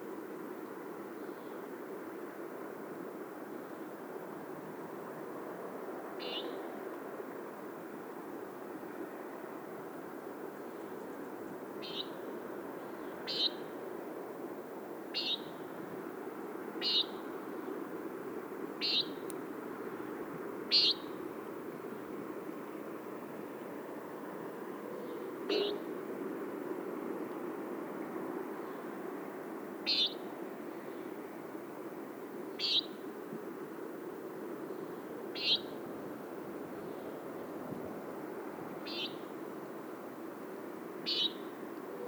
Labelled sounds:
Common Nighthawk (Chordeiles minor)
- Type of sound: call